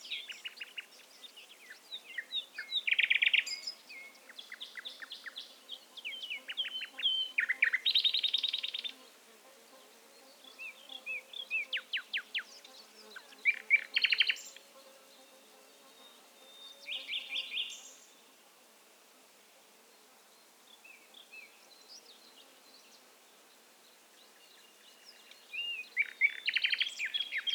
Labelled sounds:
Common Nightingale (Luscinia megarhynchos)
- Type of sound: song